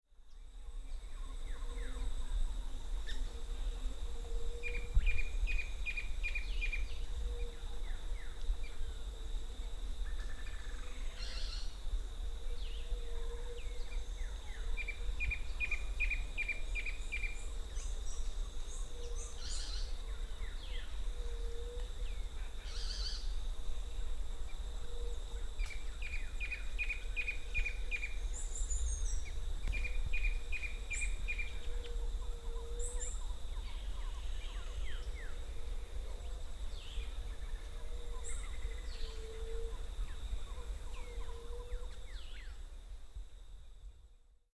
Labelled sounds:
Stripe-chested Antwren (Myrmotherula longicauda)
- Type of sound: song
- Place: Quebrada Upaquihua (Tarapoto) San Martin, Peru
- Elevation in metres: 325
- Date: 2008-10-27 08:30